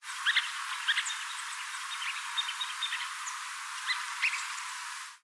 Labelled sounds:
D'Orbigny's Chat-Tyrant (Ochthoeca oenanthoides)
- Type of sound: call
- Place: Chiguata area, Peru
- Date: 2009-08-06 10:00
- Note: ID certainty 100%. (Archiv. tape 548 side A track 179 seq. A)